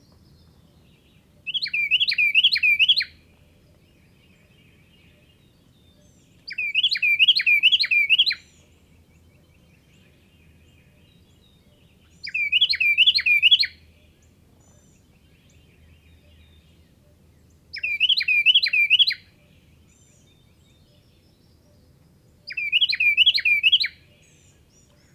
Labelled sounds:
Carolina Wren (Thryothorus ludovicianus)
- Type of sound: song
- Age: adult
- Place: Wheeler National Wildlife Refuge, Morgan County, Alabama, United States
- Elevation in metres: 170
- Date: 2023-04-11 10:00
- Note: Bird singing from edge of lake